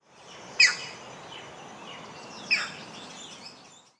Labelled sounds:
Striated Heron (Butorides striata)
- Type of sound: flight call
- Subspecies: javanica
- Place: Etang du Gol, Saint-Louis, Reunion Island, France
- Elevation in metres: 10
- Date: 2017-09-24 09:10